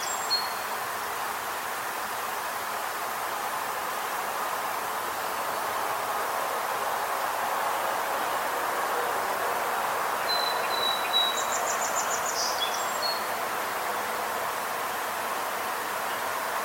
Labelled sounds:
Song Sparrow (Melospiza melodia)
- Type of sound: song